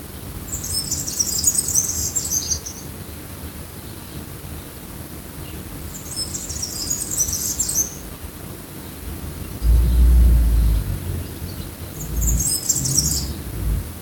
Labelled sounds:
European Serin (Serinus serinus)
- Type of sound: song
- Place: Osijek, Općina Osijek, Osječko-baranjska županija, Croatia
- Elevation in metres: 40
- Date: 2021-06-19 17:00